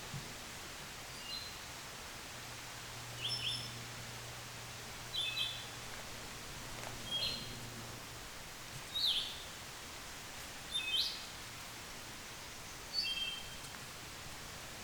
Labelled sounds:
Andean Solitaire (Myadestes ralloides)
- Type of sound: song